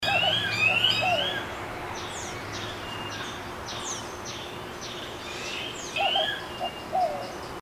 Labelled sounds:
White-winged Dove (Zenaida asiatica)
- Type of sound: song
- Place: Hotel Bougainvillea, San Jose, Costa Rica
- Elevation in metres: 1200
- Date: 2012-06-28 09:00